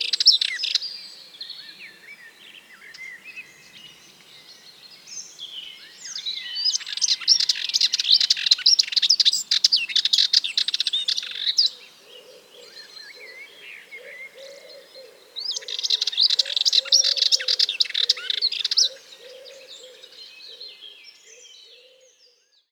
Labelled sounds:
Sardinian Warbler (Curruca melanocephala)
- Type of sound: song